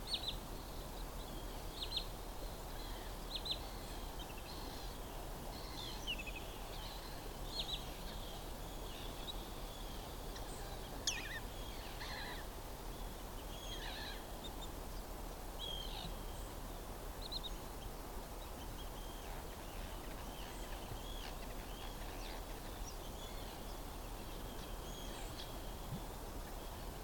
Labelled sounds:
Wood Sandpiper (Tringa glareola)